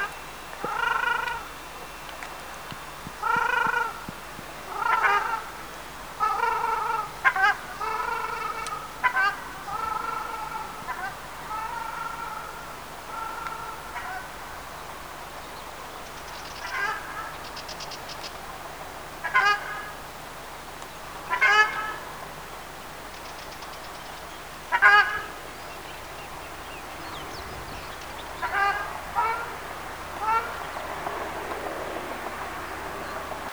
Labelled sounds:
Ruddy Shelduck (Tadorna ferruginea)
- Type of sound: alarm call